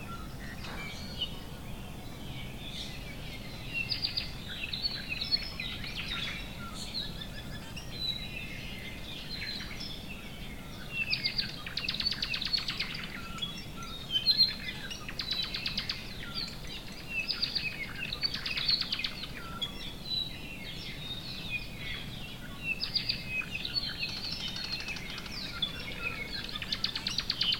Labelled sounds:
Hawaii Akepa (Loxops coccineus)
- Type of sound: song